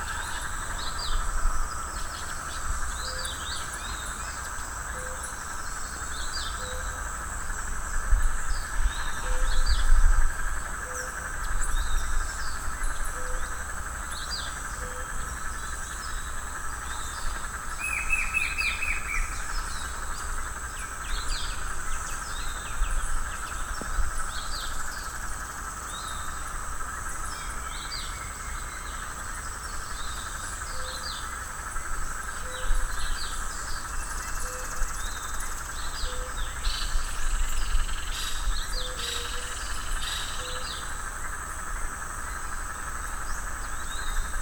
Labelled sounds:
Greater Ani (Crotophaga major)
- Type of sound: song